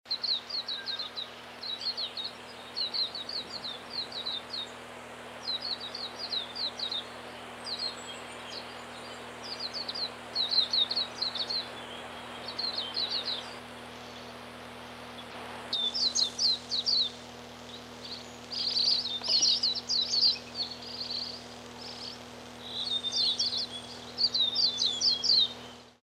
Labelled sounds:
Chestnut-flanked White-eye (Zosterops erythropleurus)
- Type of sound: call, song
- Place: Bychikha, Khabarovsky District, Khabarovsk Krai, Russian Federation
- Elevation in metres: 80
- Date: 1994-05-21 10:30